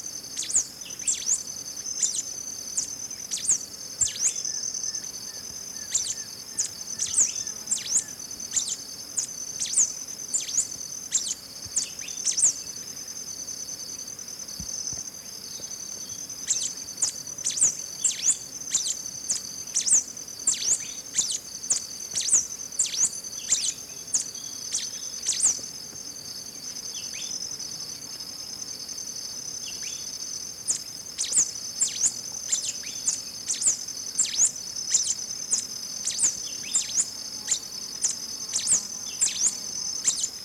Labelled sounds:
Black-capped Warbling Finch (Microspingus melanoleucus)
- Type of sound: song